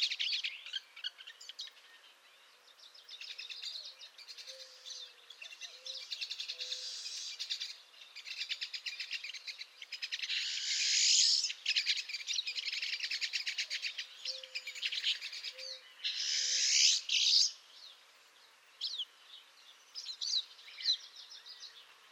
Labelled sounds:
Pine Siskin (Spinus pinus)